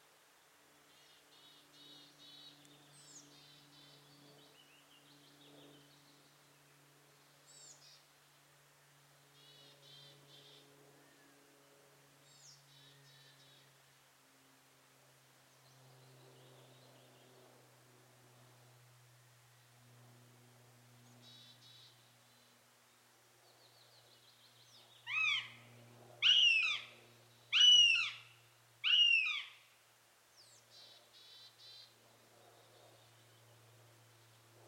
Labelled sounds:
Northern Goshawk (Accipiter gentilis)
- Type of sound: call